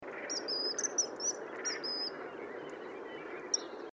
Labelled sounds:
Common Kingfisher (Alcedo atthis)
- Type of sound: call
- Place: Burnham Overy Staithe, Norfolk, England, United Kingdom
- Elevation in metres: 0
- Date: 2016-11-11 12:30